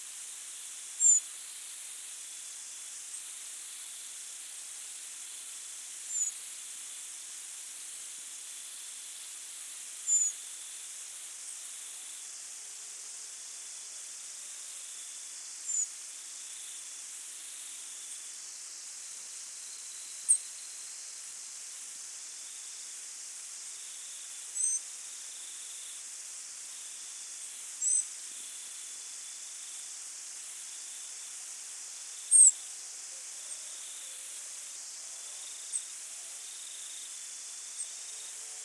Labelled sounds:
Chestnut-backed Tanager (Stilpnia preciosa)
- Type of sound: call
- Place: Cambará do Sul, Rio Grande do Sul, Brazil
- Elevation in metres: 1075
- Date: 1997-05-03 9:00
- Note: DCB 165-2